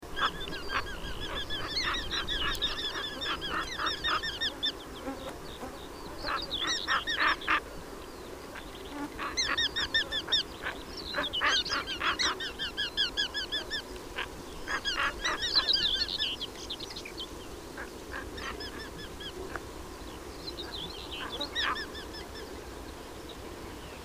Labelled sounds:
Eurasian Hobby (Falco subbuteo)
- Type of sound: call
- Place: Sielce, Poland
- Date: 2012-05-29 10:53
- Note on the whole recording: calls of pair on Raven circling above its own nest, presently overtaken by Hobbies after fledging of young Ravens (still near by)